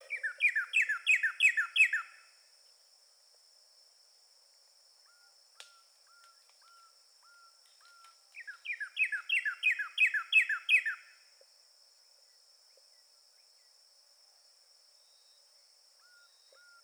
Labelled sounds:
White-browed Robin-Chat (Cossypha heuglini)
- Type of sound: song
- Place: Kitwe, Copperbelt Province, Zambia
- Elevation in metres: 1200
- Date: 2019-09-28 18:00